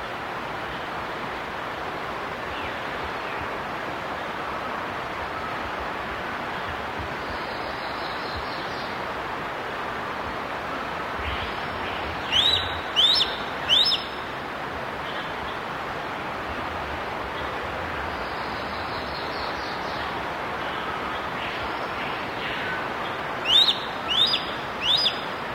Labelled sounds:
White Hawk (Pseudastur albicollis)
- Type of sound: call